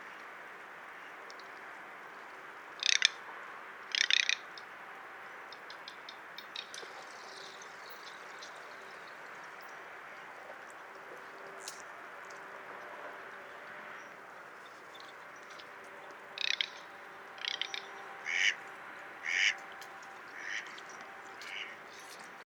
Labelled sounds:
Garganey (Spatula querquedula)
- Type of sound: call